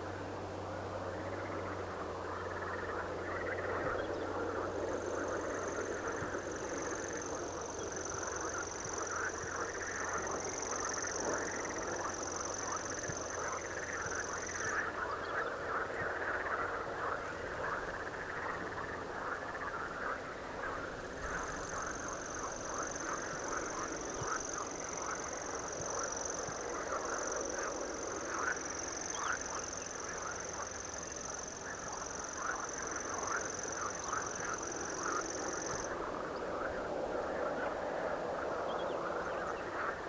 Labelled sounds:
Common Grasshopper Warbler (Locustella naevia)
- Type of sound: song